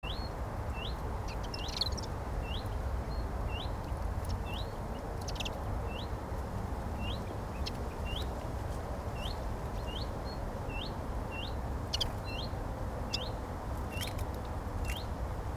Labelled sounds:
Common Redstart (Phoenicurus phoenicurus)
- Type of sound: call
- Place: Cheboksary, gorod Cheboksary, Республика Чувашская - Чувашия, Russian Federation
- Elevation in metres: 190
- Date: 2013-09-18 13:00